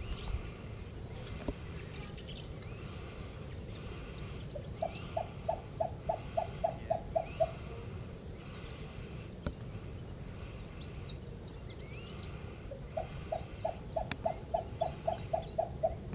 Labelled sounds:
Malagasy Coucal (Centropus toulou)
- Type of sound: call